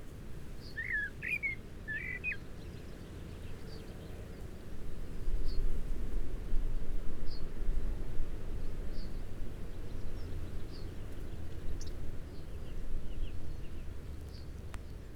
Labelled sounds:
Common Blackbird (Turdus merula)
- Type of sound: song